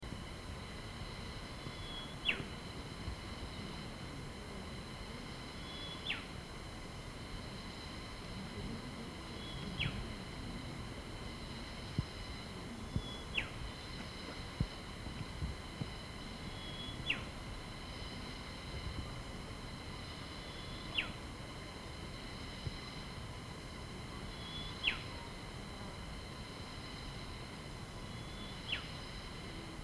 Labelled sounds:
Sulphur-vented Whistler (Pachycephala sulfuriventer)
- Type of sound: song
- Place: Anaso Track, Lore Lindu National Park, Sulawesi, Indonesia
- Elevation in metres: 2000